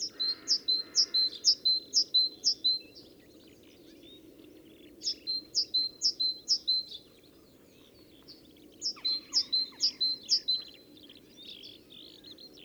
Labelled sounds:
Great Tit (Parus major)
- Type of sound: song